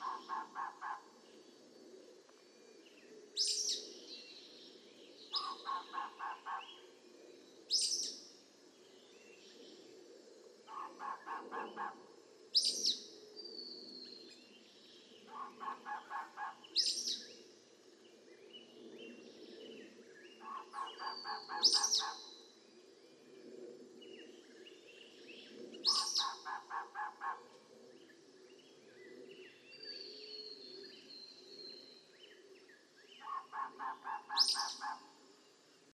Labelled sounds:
Elegant Trogon (Trogon elegans)
- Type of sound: song